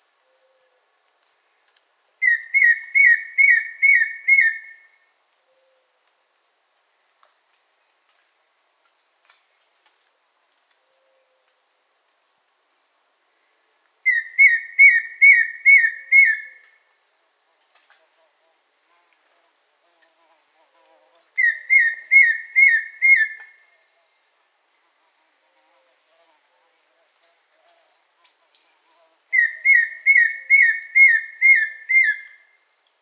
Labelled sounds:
White-shouldered Antbird (Percnostola melanoceps)
- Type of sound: song
- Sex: male
- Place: Sani Lodge, Sucumbíos, Ecuador
- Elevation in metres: 240
- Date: 2019-06-07 16:00